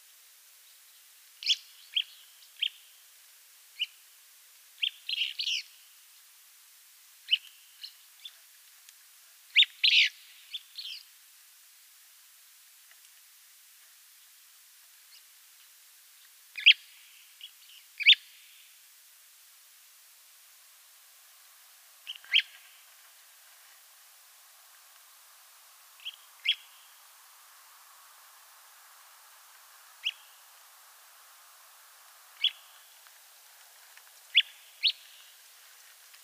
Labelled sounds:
Willow Flycatcher (Empidonax traillii)